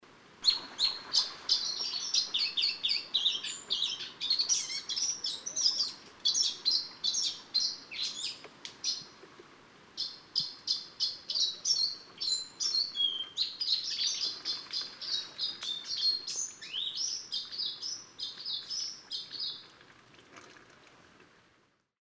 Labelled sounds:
African Blue Flycatcher (Elminia longicauda)
- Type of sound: song
- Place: Tendaba, Kiang Central, North Bank Division, Gambia
- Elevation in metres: 10
- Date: 2018-06-21 09:00